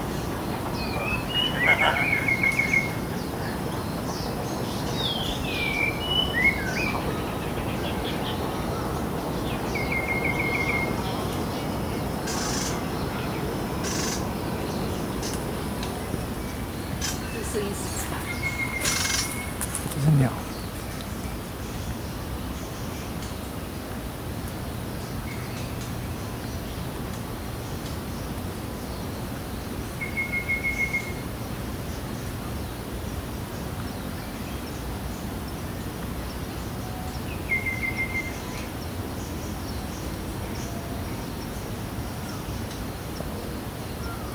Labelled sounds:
Rufous-capped Babbler (Cyanoderma ruficeps)
- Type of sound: song